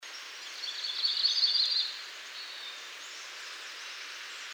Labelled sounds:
Audubon's Warbler (Setophaga auduboni)
- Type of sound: song
- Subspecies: auduboni
- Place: Fish Creek, near Hyder, Alaska, United States
- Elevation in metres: 40
- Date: 2014-06-24 07:33
- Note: looked like pure Audubon's, but some hybrids also seen in this area